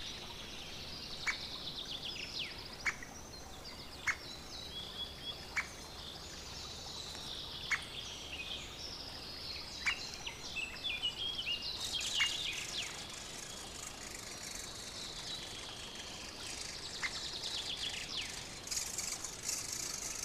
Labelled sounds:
Eurasian Three-toed Woodpecker (Picoides tridactylus)